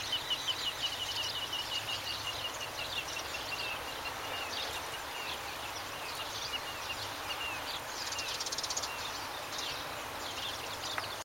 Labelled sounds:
Little Ringed Plover (Charadrius dubius)
- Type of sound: song